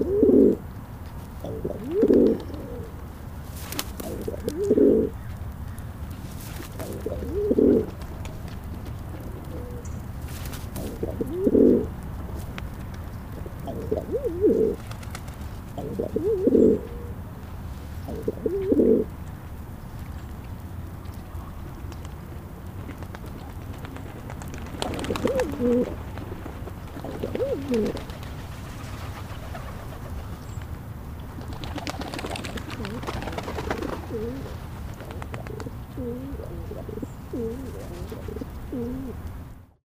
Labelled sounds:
Rock Dove (Columba livia)
- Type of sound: song